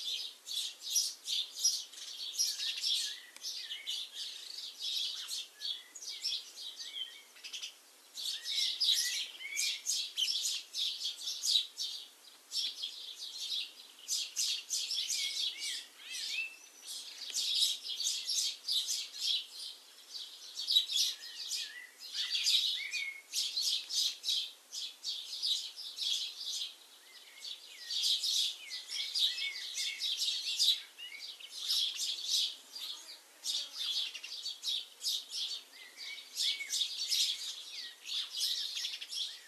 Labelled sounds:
House Sparrow (Passer domesticus)